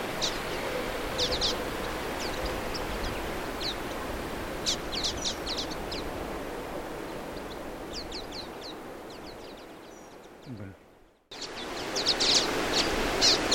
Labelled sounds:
Common Waxbill (Estrilda astrild)